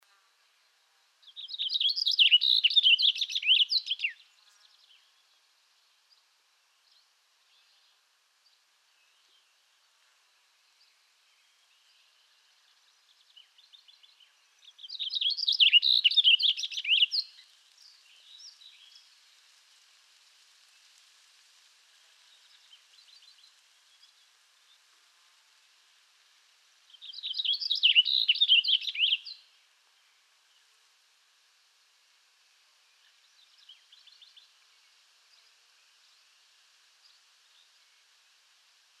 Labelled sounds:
Cassin's Finch (Haemorhous cassinii)
- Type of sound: imitation, song
- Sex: male, uncertain
- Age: adult, uncertain
- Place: Diamondfield Jack Campground, South Hills, Sawtooth National Forest, Cassia County, Idaho, United States
- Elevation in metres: 2100
- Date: 2018-06-13 07:52
- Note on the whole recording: not seen, then interval shortened at 1:15, when an adult male in the same area seen singing, but it flew down to feed on the ground